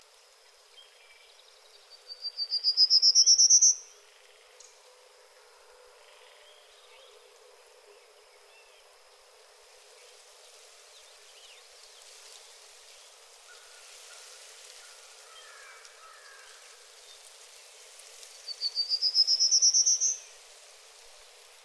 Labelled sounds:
Prairie Warbler (Setophaga discolor)
- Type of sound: song
- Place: Bark Camp Barrens WMA, Coffee Co., TN, United States
- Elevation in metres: 336
- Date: 2007-04-25 17:57